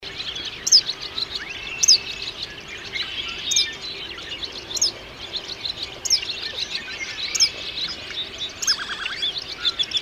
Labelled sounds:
Eastern Kingbird (Tyrannus tyrannus)
- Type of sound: call
- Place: Crow Valley Campground, Pawnee Grasslands, CO, United States
- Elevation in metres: 1500
- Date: 2014-06-04 04:58
- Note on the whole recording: a variety of kingbird calls, but much racket from the rest of the birds at the marsh (something of a soundscape)